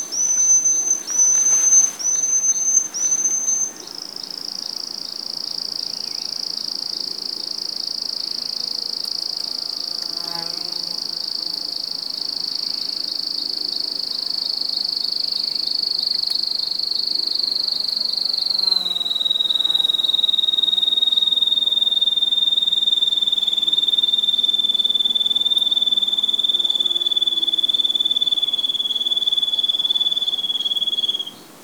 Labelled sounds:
Yellow-bellied Bush Warbler (Horornis acanthizoides)
- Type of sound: song